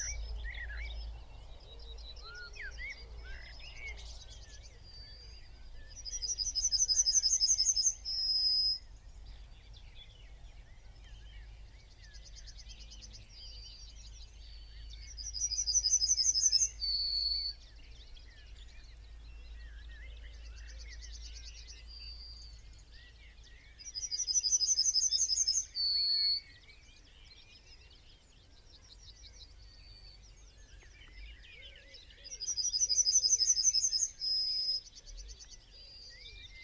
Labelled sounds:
Yellowhammer (Emberiza citrinella)